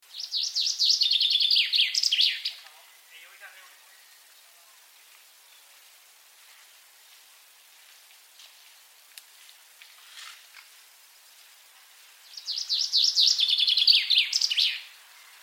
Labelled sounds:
Common Chaffinch (Fringilla coelebs)
- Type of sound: song
- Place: Vårnäs, Kirkkonummi, Uusimaa, Finland
- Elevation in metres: 10
- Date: 2015-04-19 10:00